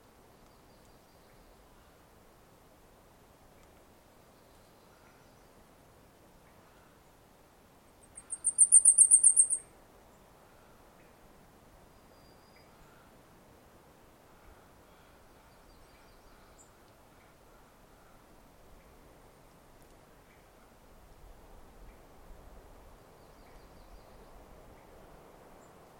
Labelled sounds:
Blackpoll Warbler (Setophaga striata)
- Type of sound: song
- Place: Seal Island, Yarmouth County, Nova Scotia, Canada
- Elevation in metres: 10
- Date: 2017-06-05 7:40
- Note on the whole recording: KAYB - Seal Island Zoom H2n